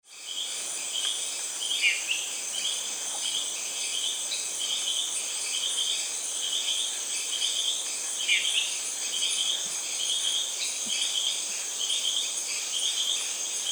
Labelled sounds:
Dwarf Tyrant-Manakin (Tyranneutes stolzmanni)
- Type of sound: song
- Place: Pantiacolla Lodge, Madre de Dios, Peru
- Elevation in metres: 420
- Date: 2019-09-27 15:24